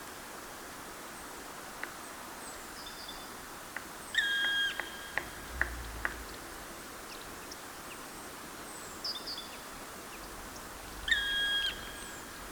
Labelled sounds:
Black Woodpecker (Dryocopus martius)